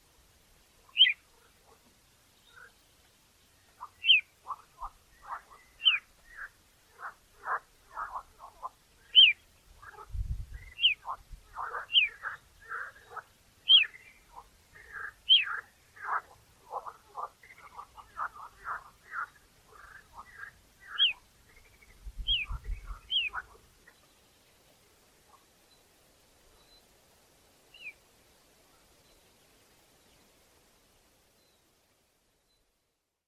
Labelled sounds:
Little Ringed Plover (Charadrius dubius)